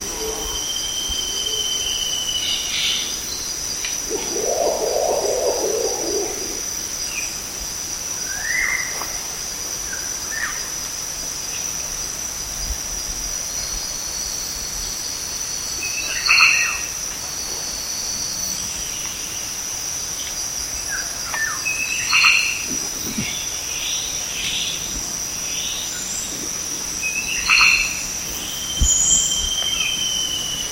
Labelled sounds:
Little Bronze Cuckoo (Chrysococcyx minutillus)
- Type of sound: call
- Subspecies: jungei
- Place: Tambun, West Dumoga, North Sulawesi, Indonesia
- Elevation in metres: 160
- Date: 2014-09-15 08:00